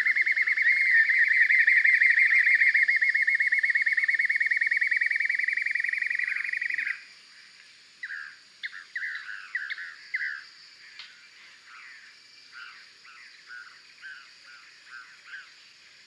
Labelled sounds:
Black-and-yellow Broadbill (Eurylaimus ochromalus)